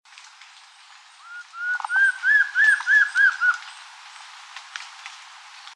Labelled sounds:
Plumbeous Antvireo (Dysithamnus plumbeus)
- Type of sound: song
- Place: Reserva Sooretama, Espirito Santo, Brazil
- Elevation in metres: 80
- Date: 2004-09-10 00:00